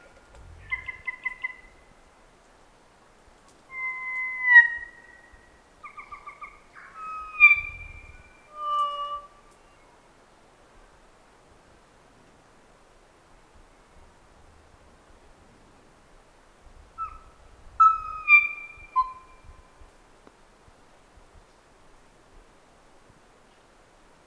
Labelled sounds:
North Island Kokako (Callaeas wilsoni)